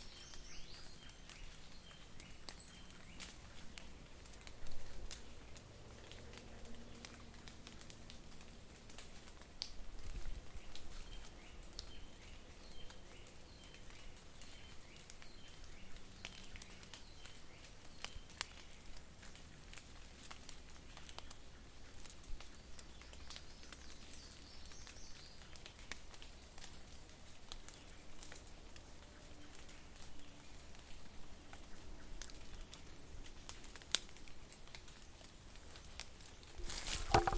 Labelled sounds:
Blackish Tapaculo (Scytalopus latrans)
- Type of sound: song